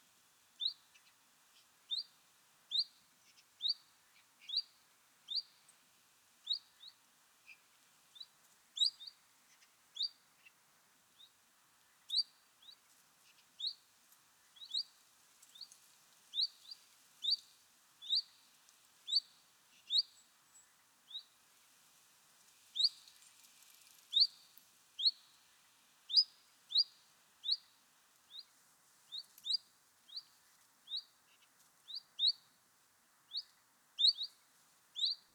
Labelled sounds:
Common Chiffchaff (Phylloscopus collybita)
- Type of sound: call
- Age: adult
- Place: Lycabettus Hill, Attica, Decentralized Administration of Attica, Greece
- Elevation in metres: 170
- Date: 2024-01-28 08:39